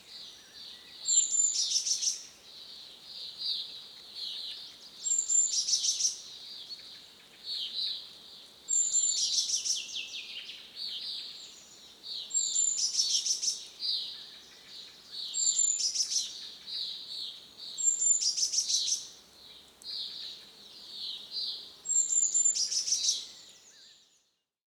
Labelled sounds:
Eurasian Blue Tit (Cyanistes caeruleus)
- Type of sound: call